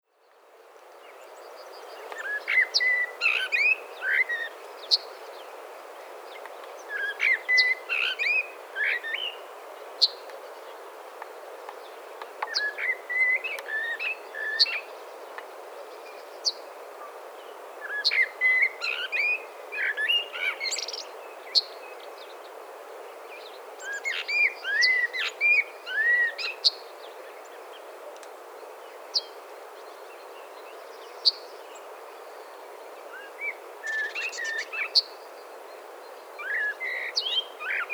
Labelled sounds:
Common Blackbird (Turdus merula)
- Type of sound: song
- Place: Naturpark Stromberg-Heuchelberg, Baden-Württemberg, Germany
- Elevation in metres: 300
- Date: 2015-03-02
- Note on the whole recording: On top of single tree, next to field hedge. Calling Yellowhammer on same tree. Dusk